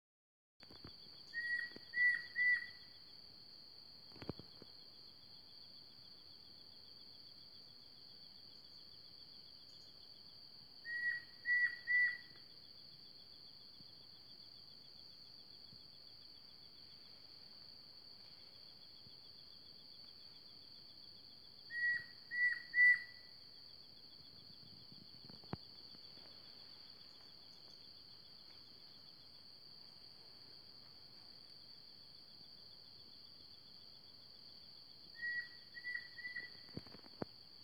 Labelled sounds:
White-bellied Antpitta (Grallaria hypoleuca)
- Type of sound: song
- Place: Reinita Cielo Azul ProAves Reserve, Santander, Colombia
- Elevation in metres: 1700
- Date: 2016-08-31 08:00